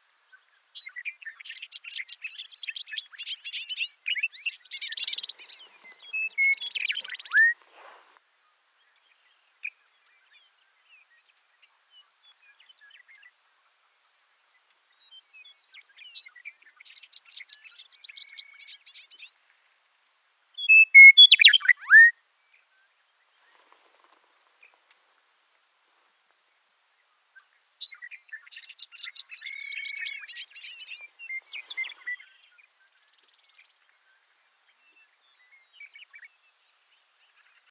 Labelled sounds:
Western Meadowlark (Sturnella neglecta)